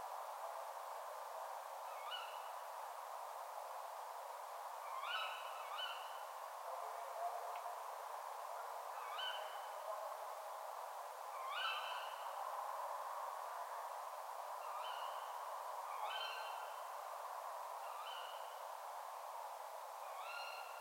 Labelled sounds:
Tawny Owl (Strix aluco)
- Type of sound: call